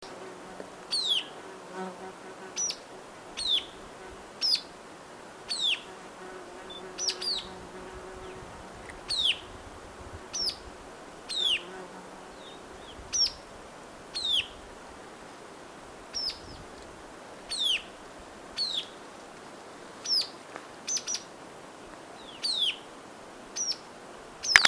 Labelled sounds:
White-capped Tanager (Sericossypha albocristata)
- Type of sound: call, song
- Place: Santa Rita Andes, Antioquia, Colombia
- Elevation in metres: 2900
- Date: 2015-01-29 13:24
- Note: Se observó un grupo de aproximadamente 5 individuos de esta especie, con llamados y cantos, agitaban sus alas en ramas de un arbol desprovisto de hojas